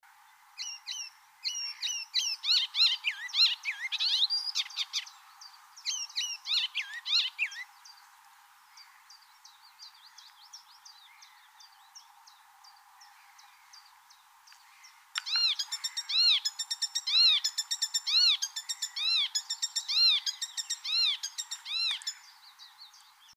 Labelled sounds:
Icterine Warbler (Hippolais icterina)
- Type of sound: song
- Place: Haaksbergen, Haaksbergen, Overijssel, Netherlands
- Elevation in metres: 30
- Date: 2010-06-12 13:00